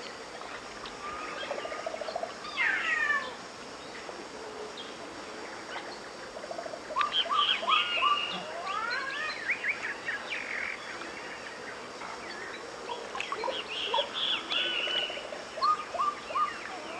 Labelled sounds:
Solitary Cacique (Cacicus solitarius)